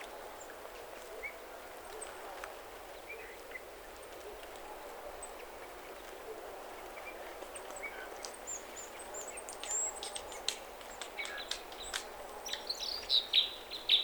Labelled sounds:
Red Crossbill (Loxia curvirostra)